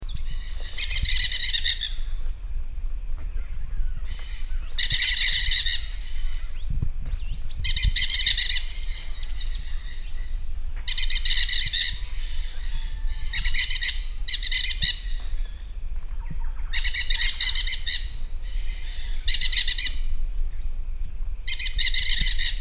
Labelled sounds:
Dusky-headed Parakeet (Aratinga weddellii)
- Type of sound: call, song
- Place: Fazenda Santa Rita, Juruena, Mato Grosso, Brazil
- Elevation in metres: 260
- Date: 2012-01-19 19:05
- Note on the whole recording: Três indivíduos vocalizando na copa de uma árvore alta pousados em galho seco, no final do dia. Expedição chocante na companhia do meu amigo/irmão, Vitor Torga